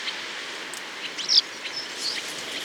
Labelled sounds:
Western Yellow Wagtail (Motacilla flava)
- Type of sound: flight call
- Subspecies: feldegg
- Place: Rogliano, Haute-Corse, Corse, France
- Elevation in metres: 0
- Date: 2019-04-06 07:00